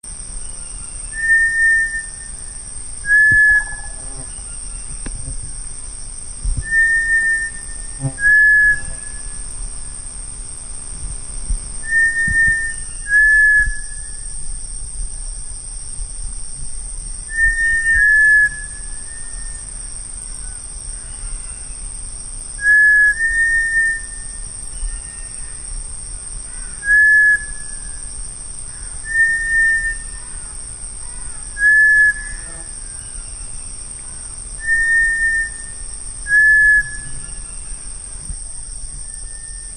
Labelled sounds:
Cinereous Tinamou (Crypturellus cinereus)
- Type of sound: song
- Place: Puerto Lopez, Meta, Colombia
- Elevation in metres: 170
- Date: 2013-03-04 11:00